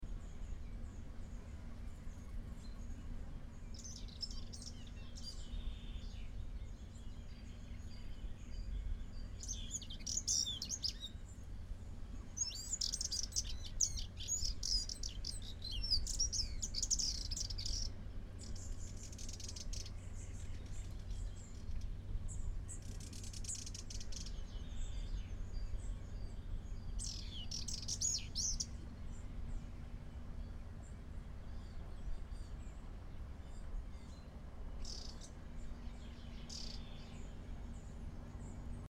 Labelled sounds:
Moltoni's Warbler (Curruca subalpina)
- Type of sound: alarm call, song
- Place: Camogli (near San Fruttuoso), Città Metropolitana di Genova, Liguria, Italy
- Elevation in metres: 240
- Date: 2019-05-17 06:30